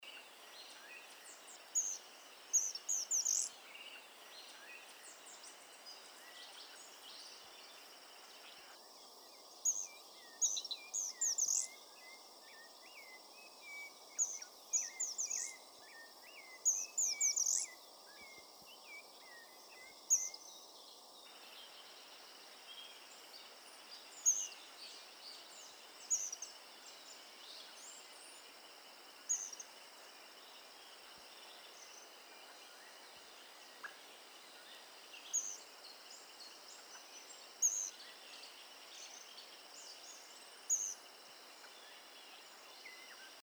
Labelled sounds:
Variegated Flycatcher (Empidonomus varius)
- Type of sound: dawn song
- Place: Estação Ecológica de Bananal, Bananal, São Paulo, Brazil
- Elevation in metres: 1400
- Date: 2015-01-02 19:49